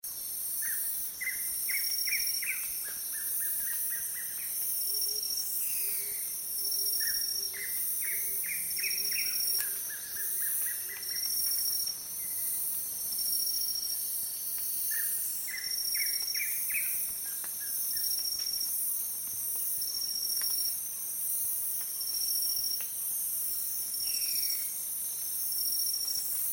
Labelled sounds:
Black Antbird (Cercomacroides serva)
- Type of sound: song
- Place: Morona, Datem del Marañón Province, Loreto, Peru
- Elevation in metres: 220
- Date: 2018-08-24 07:30